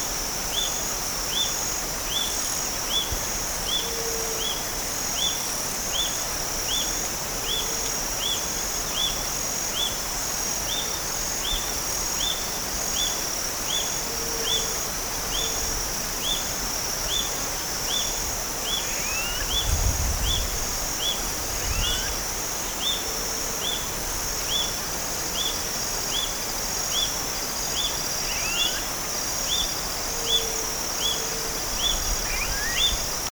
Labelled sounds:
Olivaceous Woodcreeper (Sittasomus griseicapillus)
- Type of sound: call